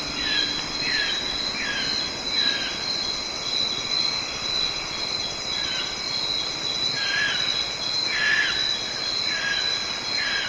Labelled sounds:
Sulawesi Masked Owl (Tyto rosenbergii)
- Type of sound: call